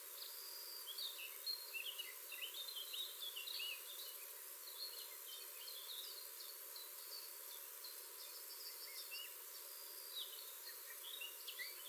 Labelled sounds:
Eurasian Blackcap (Sylvia atricapilla)
- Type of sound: song